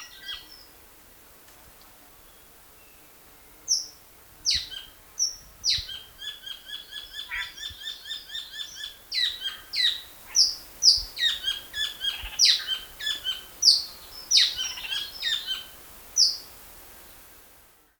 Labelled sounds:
South Island Saddleback (Philesturnus carunculatus)